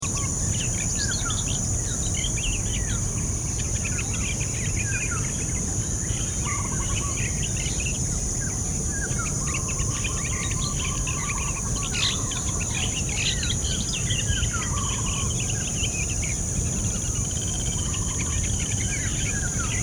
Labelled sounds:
Booted Warbler (Iduna caligata)
- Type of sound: song
- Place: Singapore Kranji Marshes, Singapore
- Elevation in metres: 10
- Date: 2018-01-19 07:30